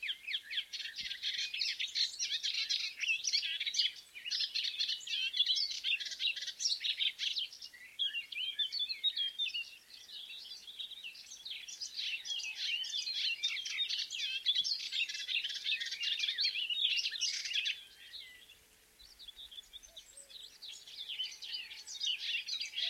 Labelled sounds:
Melodious Warbler (Hippolais polyglotta)
- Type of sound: song